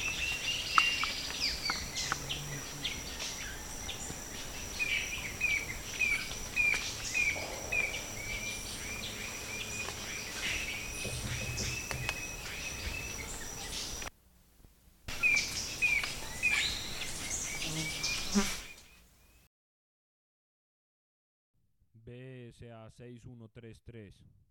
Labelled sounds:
Yellow-throated Antwren (Myrmotherula ambigua)